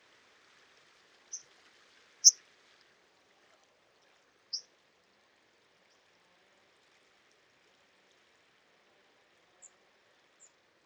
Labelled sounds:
White-throated Dipper (Cinclus cinclus)
- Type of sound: flight call
- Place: Menétrux-en-Joux, Jura, Bourgogne-Franche-Comté, France
- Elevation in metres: 650
- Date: 2021-03-27 09:00